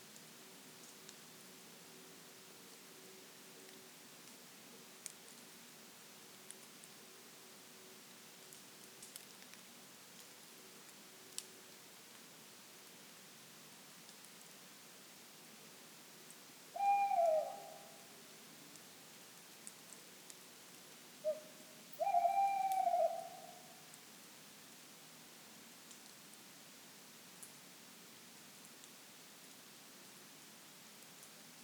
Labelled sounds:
Tawny Owl (Strix aluco)
- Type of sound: song